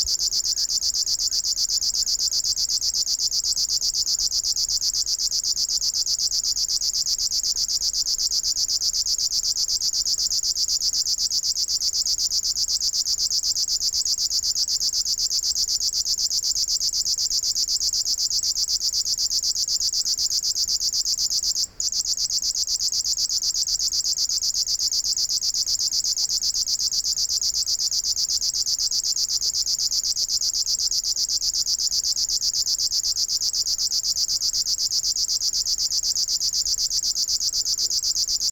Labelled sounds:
River Warbler (Locustella fluviatilis)
- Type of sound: song